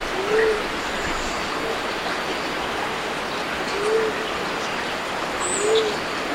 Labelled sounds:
Black-naped Fruit Dove (Ptilinopus melanospilus)
- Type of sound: song
- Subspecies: melanospilus
- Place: Tangkoko Nature Reserve, Sulawesi, Indonesia
- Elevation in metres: 10
- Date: 2013-09-21 16:00